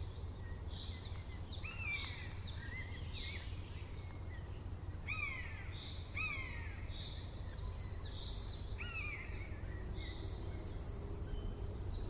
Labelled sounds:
Common Buzzard (Buteo buteo)
- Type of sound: flight call